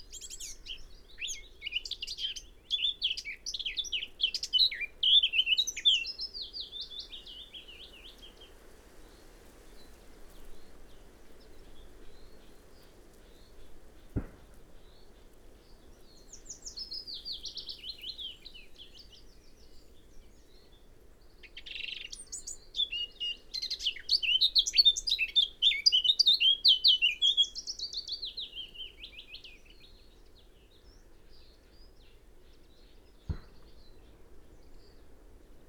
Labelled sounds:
Eurasian Blackcap (Sylvia atricapilla)
- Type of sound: song